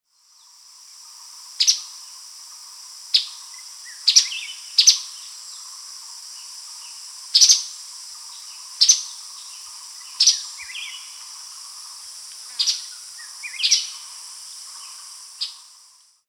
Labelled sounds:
Streaked Spiderhunter (Arachnothera magna)
- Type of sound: call
- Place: Kaeng Krachan National Park, Thailand
- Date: 1998-02-02